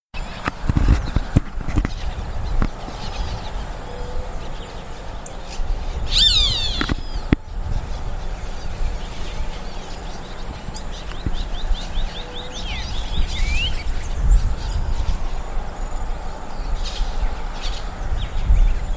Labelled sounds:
Roadside Hawk (Rupornis magnirostris)
- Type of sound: call
- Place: Barranquilla, Barranquilla, Atlántico, Colombia
- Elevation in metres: 60
- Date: 2017-07-09 06:30
- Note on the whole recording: Originally misidentified in poor light as Grey-lined Hawk